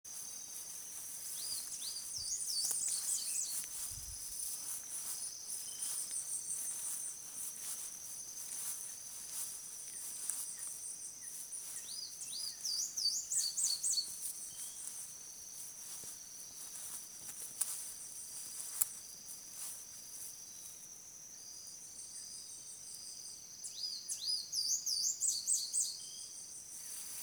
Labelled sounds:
Choco Brushfinch (Atlapetes crassus)
- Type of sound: song
- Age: adult
- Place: Junín, Nariño, Colombia
- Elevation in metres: 1000
- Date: 2020-01-17 07:57
- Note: Grabación realizada con Smartphone Samsung Galaxy J5, En la RN El Pangan